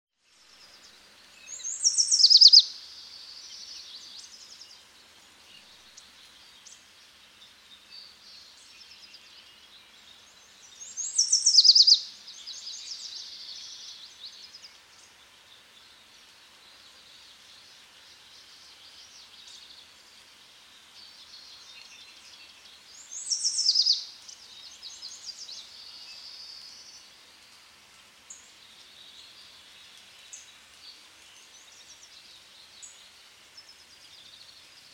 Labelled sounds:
American Yellow Warbler (Setophaga aestiva)
- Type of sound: song
- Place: Dairymart Ponds, San Diego County, California, United States
- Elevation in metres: 10
- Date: 2013-04-04 09:53